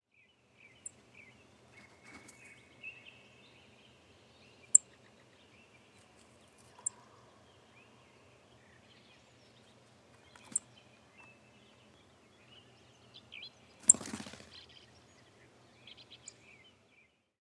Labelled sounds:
Song Thrush (Turdus philomelos)
- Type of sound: call
- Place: Kåddis, Umeå, Västerbottens län, Sweden
- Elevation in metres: 60
- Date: 2023-06-27 06:00